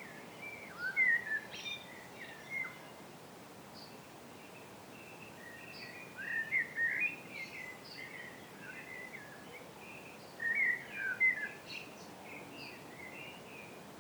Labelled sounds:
Common Blackbird (Turdus merula)
- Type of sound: song